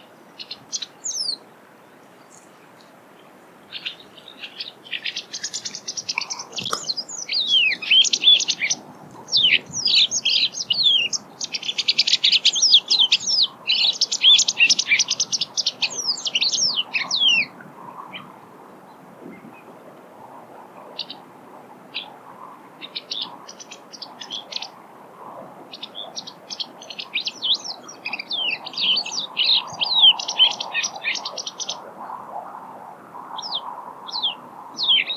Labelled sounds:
White Wagtail (Motacilla alba)
- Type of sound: song